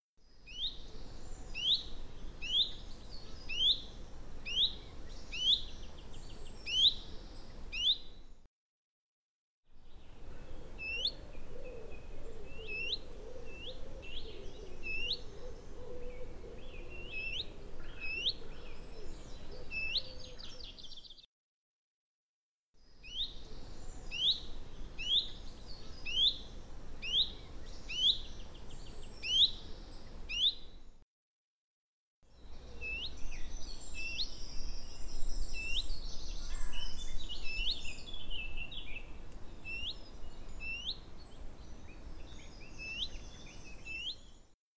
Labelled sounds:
Common Chiffchaff (Phylloscopus collybita)
- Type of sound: call
- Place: Ireland, Ards and North Down, Northern Ireland, United Kingdom
- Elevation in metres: 60
- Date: 2020-05-30 07:00
- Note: This recording is a combination - for comparison's sake - of the typical calls heard from Chiffchaff and Willow Warbler during the breeding season. From the time both species arrive (in late March in Ireland) until young are fledged and start to develop their own vocal powers in July, the voices on this clip are the classic sounds produced by adults. Calls, especially from Chiffchaffs, are more variable in autumn. No doubt this reflects youthful voices that, if a human analogy was applied, are explained by an adolescent voice maturing - 'breaking', in other words. But autumn calls are outside the scope of this comment. The clip uses bursts of calling from a Chiffchaff (from 0:01 to the seventh second), then a Willow Warbler (0:10 to the twentieth second), then Chiffchaff (0:22 to the thirtieth second), then Willow Warbler (0:32 to the end). Several things are obvious from the clip (and are audible) but other points are best described. Overall, although the utterance from both species is fundamentally a rising note, Chiffchaff's call is loud, far-carrying, abrupt, of shorter duration and monosyllabic. The quality of the call injects a feeling that the bird is somewhat piqued or curious. In my mind, I see a question-mark at the end of the delivery. Willow Warbler's note is softer and, in life, the sound carries a shorter distance. When I made the recordings, I was almost exactly the same distance away from both warblers. Yet the Chiffchaff is clearly louder. This could be a behavioural aspect because, watching migrant Chiffchaffs in autumn, the species calls a lot and is drawn to others. I have not witnessed the same thing in autumn Willow Warblers. Hence, Willow Warbler calls do not serve the same 'signalling' function. In fact, in autumn, I do not hear much calling from migrant Willow Warblers - less than from Chiffchaffs. Willow Warbler's call is more 'stretched' than that of Chiffchaff. I checked the call duration of many calls of both species and discovered that Chiffchaff's note lasts just over 0.2 seconds (longest nearer to 0.3 seconds) whereas Willow Warbler's note lasts longer: 0.3 seconds or just over that time. Other qualities that come across in Willow Warbler's diction include a more mellow feel and, in terms of delivery, a 'slower' start that suggests an intake of breath as the bird 'builds the note'. In Chiffchaff, the call is, as it were, fully formed in an instant